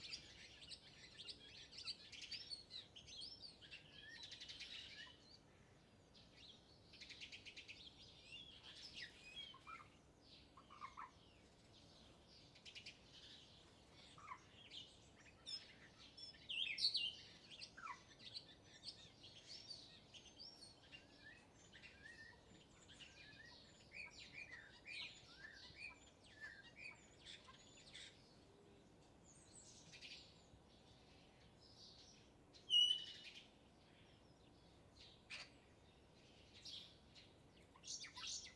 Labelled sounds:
Common Starling (Sturnus vulgaris)
- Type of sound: imitation, song
- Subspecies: vulgaris
- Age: adult, uncertain
- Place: Germany, Bavaria, Oberpfalz (Jura/Jurassic landscape ), village Eilsbrunn, Home garden
- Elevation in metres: 445
- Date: 2021-02-24 10:30
- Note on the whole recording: Gewöhnlicher Star (Sturnus Vulgaris); No audio postproduction; Recorded with Zoom H8 and Sennheiser MKE 600 Distance to bird approx. 10 meters Morning hours with sunshine weather; Audio recording in my versatile mixed garden; Sitting on rod of his nesting box (4 meter off ground); Starling came back from winter quarter; Sex unknown; Splendid dress; Versatile singing loud: imitation of corn harrier, oriol, chicken, goose, etc. Record length: 2:30 min